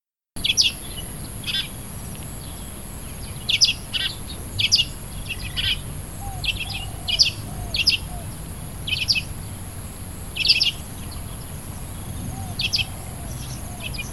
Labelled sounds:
Plain-backed Sparrow (Passer flaveolus)
- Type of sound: call
- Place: Tambon Sop Pat, Amphoe Mae Mo, Chang Wat Lampang, Thailand
- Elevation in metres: 320
- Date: 2021-10-23 09:00